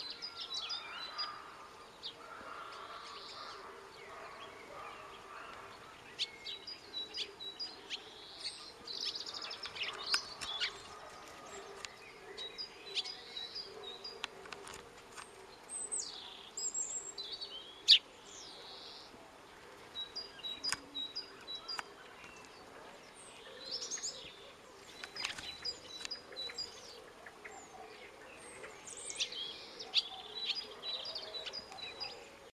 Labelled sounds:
European Robin (Erithacus rubecula)
- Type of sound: song